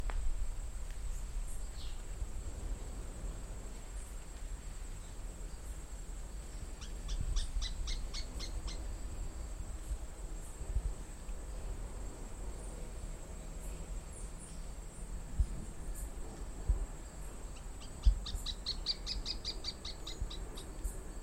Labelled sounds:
Uniform Treehunter (Thripadectes ignobilis)
- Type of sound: song
- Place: Buenaventura Reserve, El Oro, Ecuador
- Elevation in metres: 1100
- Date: 2012-07-29 12:30